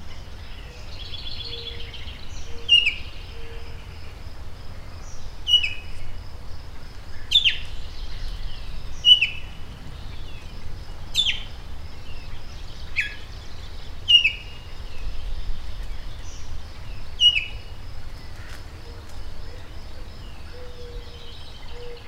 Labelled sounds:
Baltimore Oriole (Icterus galbula)
- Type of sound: call